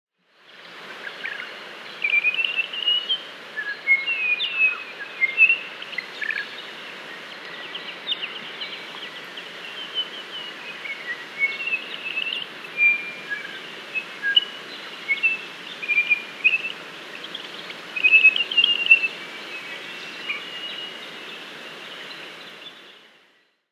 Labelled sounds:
Tawny-crowned Honeyeater (Gliciphila melanops)
- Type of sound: song
- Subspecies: melanops
- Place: Tomingley Rd, Dryandra Woodland, Western Australia, Australia
- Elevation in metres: 340
- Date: 2017-07-25 08:00